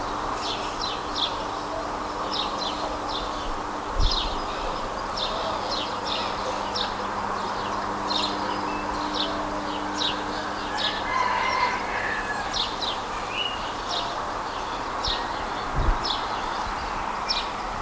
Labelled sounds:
House Sparrow (Passer domesticus)
- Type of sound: call
- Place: Puilboreau, La Rochelle, Charente-Maritime, Nouvelle-Aquitaine, France
- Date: 2016-03-26 08:00